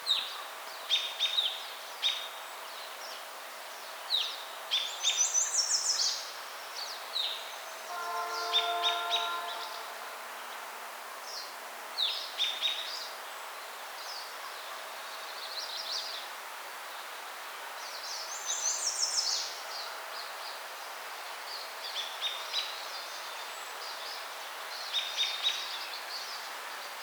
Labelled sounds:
Evening Grosbeak (Hesperiphona vespertina)
- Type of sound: call
- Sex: female, male
- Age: adult
- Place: Kelley Point Park, North Portland, Multnomah County, Oregon, United States
- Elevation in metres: 10
- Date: 2021-05-08 12:46